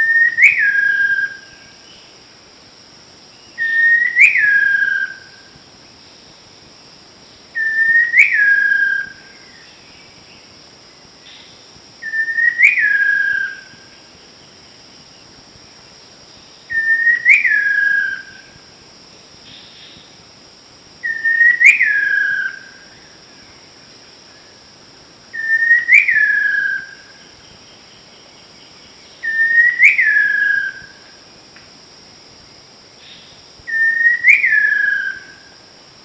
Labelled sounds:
Large Wren-Babbler (Turdinus macrodactylus)
- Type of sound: song